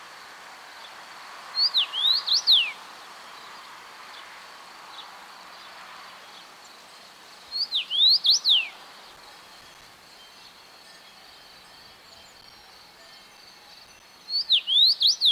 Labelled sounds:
Common Rosefinch (Carpodacus erythrinus)
- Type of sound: song
- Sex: male
- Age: adult
- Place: Erschwil, Thierstein, Solothurn, Switzerland
- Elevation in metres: 460
- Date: 2021-05-29 10:00